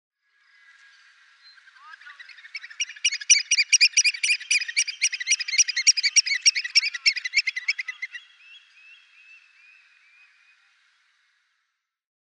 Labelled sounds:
Senegal Thick-knee (Burhinus senegalensis)